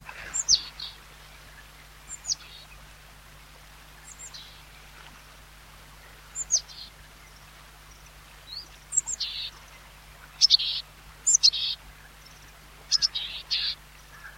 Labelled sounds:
Sichuan Tit (Poecile weigoldicus)
- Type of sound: call
- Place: Qinghai; Nanqian Forest, China
- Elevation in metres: 3600
- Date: 2005-06-13
- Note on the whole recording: Previously published on AVoCet as AV4272. Certainty: not specifically indicated; recordist normally sees birds recorded and indicates if any question. GPS: Threatened Birds of Asia. Habitat: scrubby hillside adjacent to pine forest. noise reduction